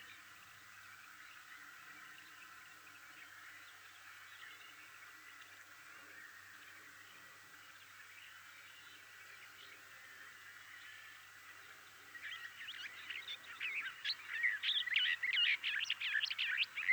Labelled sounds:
Bendire's Thrasher (Toxostoma bendirei)
- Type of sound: song